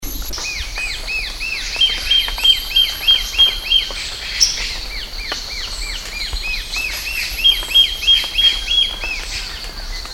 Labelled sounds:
Rufous-breasted Leaftosser (Sclerurus scansor)
- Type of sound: song
- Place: Serra de Baturité, Ceará, Brazil
- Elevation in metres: 800
- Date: 1998-03-16 05:49
- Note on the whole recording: humid forest - first song type is a repetitive sequence, heard throughout - the second is a downward trill, heard twice, at 1:00 and 1:40